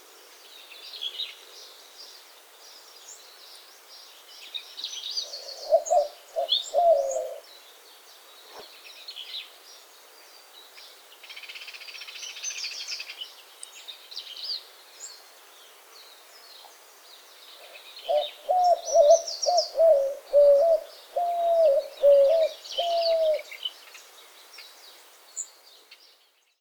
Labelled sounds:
White-winged Dove (Zenaida asiatica)
- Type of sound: song